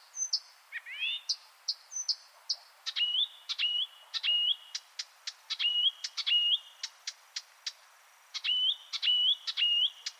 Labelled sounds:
Blyth's Reed Warbler (Acrocephalus dumetorum)
- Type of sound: song